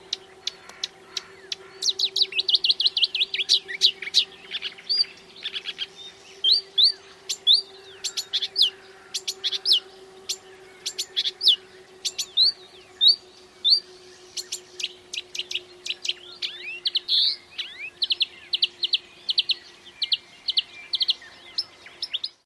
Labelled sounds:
Marsh Warbler (Acrocephalus palustris)
- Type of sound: song